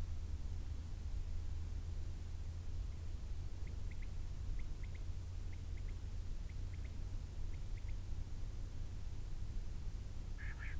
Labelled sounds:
Common Quail (Coturnix coturnix)
- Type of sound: song